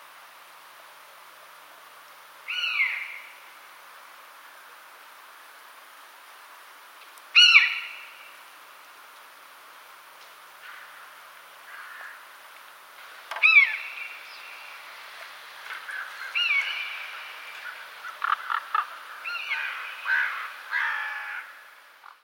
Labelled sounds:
Common Buzzard (Buteo buteo)
- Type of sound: call
- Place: Mülldeponie Raderach FN, Germany
- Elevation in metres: 440
- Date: 2014-12-25 15:00